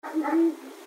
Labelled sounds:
Lesser Horned Owl (Bubo magellanicus)
- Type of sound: song
- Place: Lo Barnechea, Santiago, Región Metropolitana, Chile
- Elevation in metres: 2500
- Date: 2019-08-04 06:00